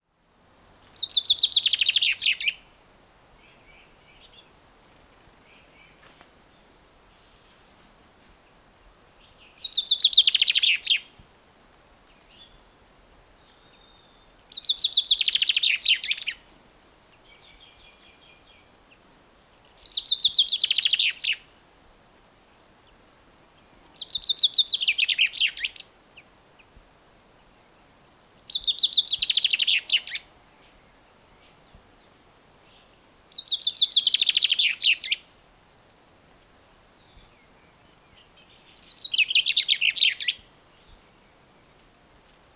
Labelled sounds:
Common Chaffinch (Fringilla coelebs)
- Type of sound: song
- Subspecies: coelebs
- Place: Montirat, Tarn, Occitanie, France
- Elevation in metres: 400
- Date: 2017-02-25 17:40
- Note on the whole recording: Same bird as XC357677, XC357680 and XC357681